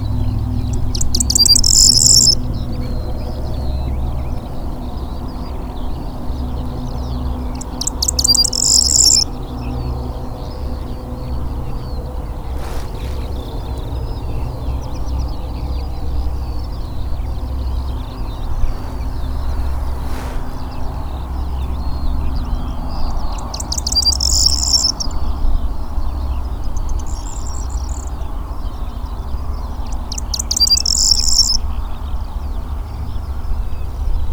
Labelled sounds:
Corn Bunting (Emberiza calandra)
- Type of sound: song